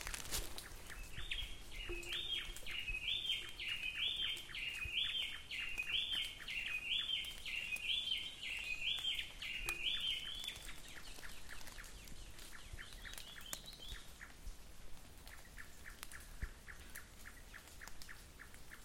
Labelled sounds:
Blackish Tapaculo (Scytalopus latrans)
- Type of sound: song